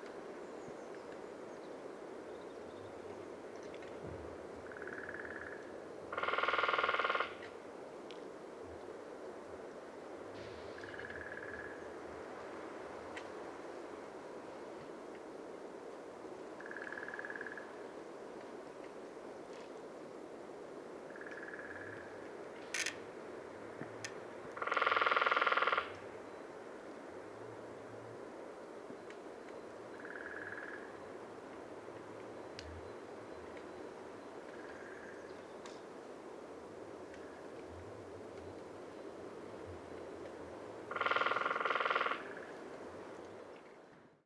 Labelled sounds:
Lesser Spotted Woodpecker (Dryobates minor)